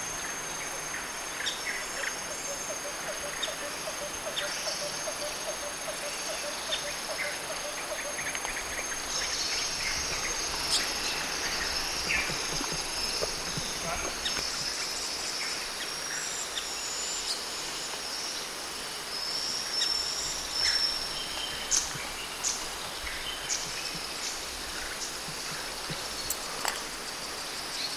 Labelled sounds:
Streaked Bulbul (Ixos malaccensis)
- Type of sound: song